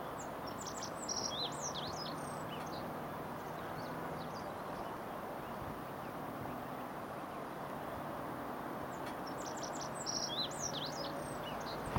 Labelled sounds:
Rock Bunting (Emberiza cia)
- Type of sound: song
- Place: La Salle-les-Alpes, Hautes-Alpes, Provence-Alpes-Côte d'Azur, France
- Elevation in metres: 2300
- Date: 2019-06-26 08:30